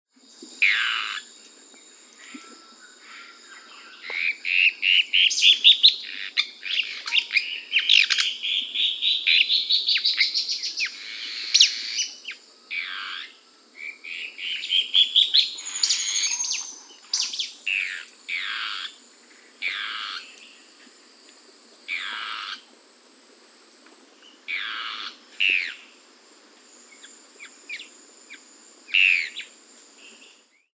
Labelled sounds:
Dusky-throated Antshrike (Thamnomanes ardesiacus)
- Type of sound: call, song
- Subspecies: ardesiacus
- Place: Yasuní Research Station, Parque Nacional Yasuní, Orellana, Ecuador
- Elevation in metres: 280
- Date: 2011-01-07 8:00